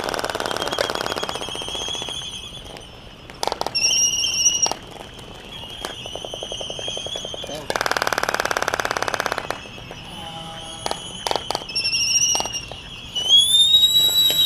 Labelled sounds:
Laysan Albatross (Phoebastria immutabilis)